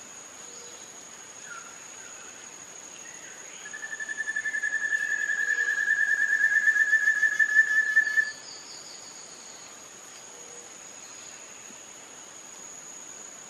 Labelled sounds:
Black-headed Antthrush (Formicarius nigricapillus)
- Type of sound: song